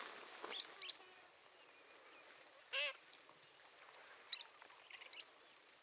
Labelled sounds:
Water Pipit (Anthus spinoletta)
- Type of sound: flight call
- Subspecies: blakistoni
- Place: Tsagaan Burgaasanii Hüryee, Zereg, Khovd, Mongolia
- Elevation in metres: 1100
- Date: 2022-09-02 17:30